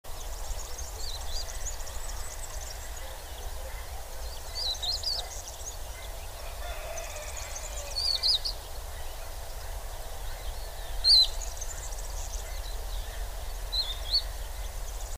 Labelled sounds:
Crested Lark (Galerida cristata)
- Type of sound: flight call
- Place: espartinas, sevilla, andalucía, Spain
- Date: 2017-01-13